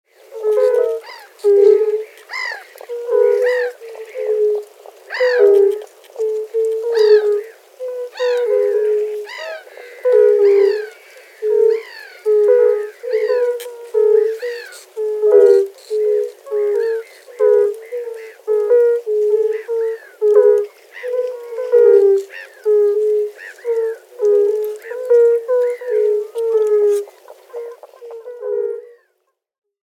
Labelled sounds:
Black-headed Gull (Chroicocephalus ridibundus)
- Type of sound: call
- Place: powiat grodziski, Mazowieckie, Poland
- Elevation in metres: 110
- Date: 2021-04-25 11:00